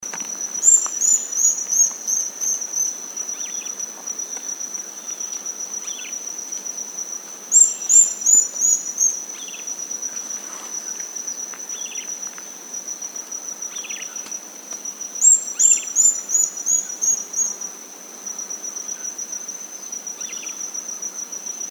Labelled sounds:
Golden-spangled Piculet (Picumnus exilis)
- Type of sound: song
- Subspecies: exilis
- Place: Estação Veracruz, Porto Seguro, BA, Brazil
- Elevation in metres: 80
- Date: 2007-09-24 06:25